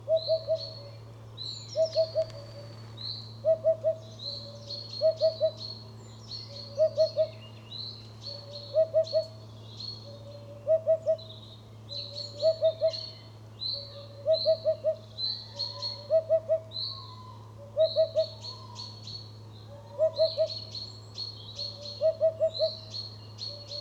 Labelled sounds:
Eurasian Hoopoe (Upupa epops)
- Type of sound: song
- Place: Fontainebleau, Seine-et-Marne, Île-de-France, France
- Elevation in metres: 130
- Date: 2020-05-18 06:00